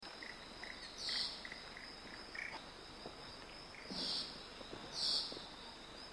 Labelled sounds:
Blue Whistling Thrush (Myophonus caeruleus)
- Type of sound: call
- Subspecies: eugenei
- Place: Bach Ma National Park, Vietnam
- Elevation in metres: 1000
- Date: 2016-01-15 05:00